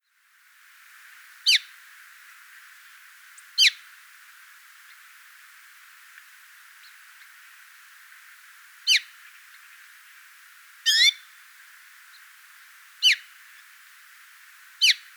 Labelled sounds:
Austral Blackbird (Curaeus curaeus)
- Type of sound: alarm call
- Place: El Rodado (San Gabriel), Cordillera, Región Metropolitana, Chile
- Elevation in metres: 1300
- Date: 2015-09-26 17:30
- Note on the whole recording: One austral blackbird was perched over a tree singing these calls. Meanwhile the entire flock were foragin in the ground